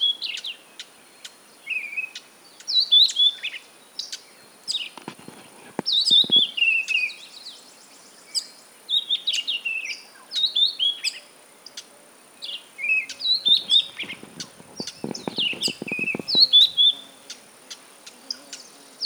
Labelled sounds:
White-browed Scrub Robin (Cercotrichas leucophrys)
- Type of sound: song